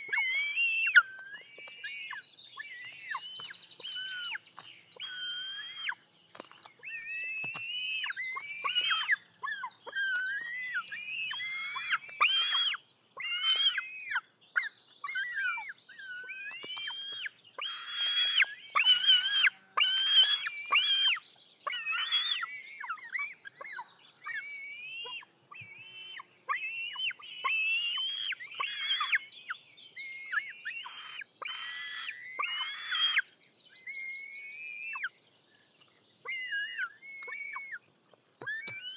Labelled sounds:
White-tailed Eagle (Haliaeetus albicilla)
- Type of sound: begging call